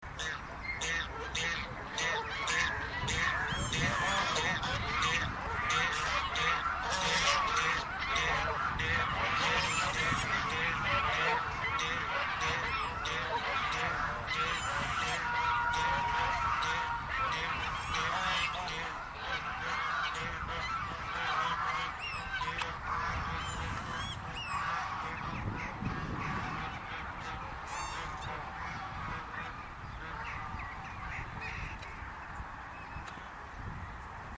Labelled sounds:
Swan Goose (Anser cygnoides)
- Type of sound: alarm call
- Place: Genneper Parken, Eindhoven, Noord-Brabant, Netherlands
- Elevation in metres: 20
- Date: 2019-04-21 11:05
- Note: Hybrid Swan Goose (Anser cygnoides) with Domestic geese (Anser anser domesticus)